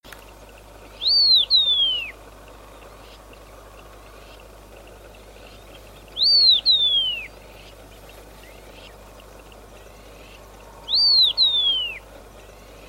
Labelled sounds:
Cape Long-billed Lark (Certhilauda curvirostris)
- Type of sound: call
- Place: West Coast Peninsula, West Coast DC, Western Cape, South Africa
- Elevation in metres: 30
- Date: 2014-07-22 08:30
- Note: Bird seen calling from a fence pole in the early morning